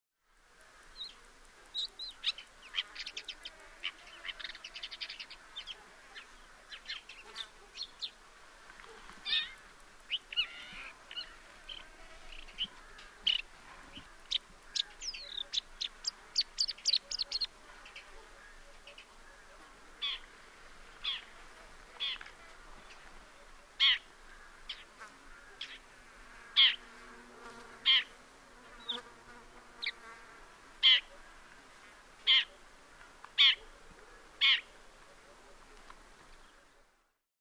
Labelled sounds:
Red-tailed Shrike (Lanius phoenicuroides)
- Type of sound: song and call
- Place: Topar, Kazakhstan
- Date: 2023-05-25 12:00